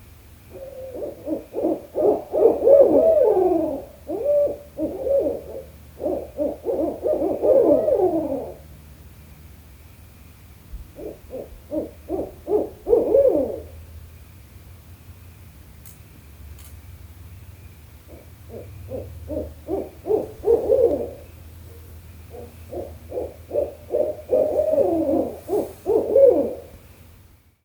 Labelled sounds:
Barred Owl (Strix varia)